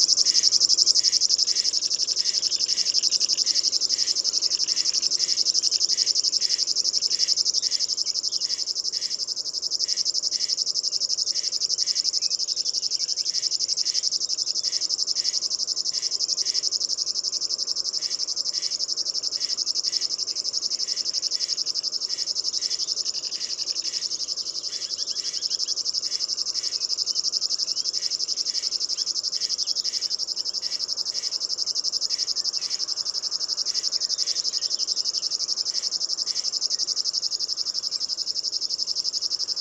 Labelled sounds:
River Warbler (Locustella fluviatilis)
- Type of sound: song